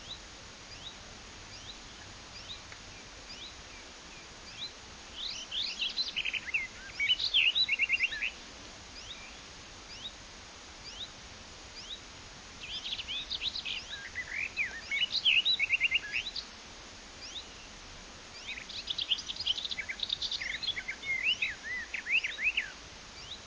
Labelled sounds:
Garden Warbler (Sylvia borin)
- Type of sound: song